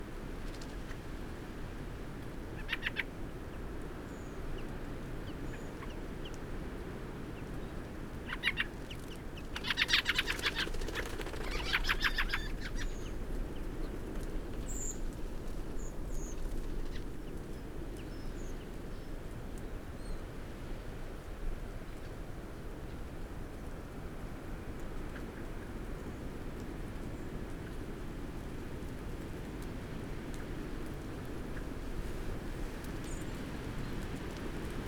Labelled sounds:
Fieldfare (Turdus pilaris)
- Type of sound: call, flight call
- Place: Ryedale District (near West Lutton), North Yorkshire, England, United Kingdom
- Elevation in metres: 100
- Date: 2011-11-13 08:34
- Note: Fieldfare calls ... not filtered ... parabolic ... windy